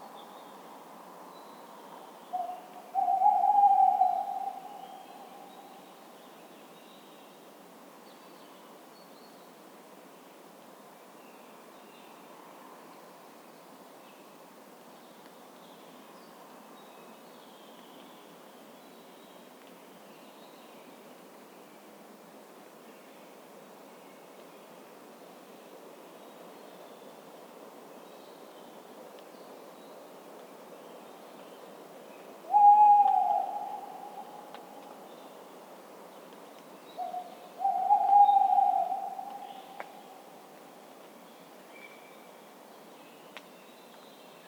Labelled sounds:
Tawny Owl (Strix aluco)
- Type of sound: song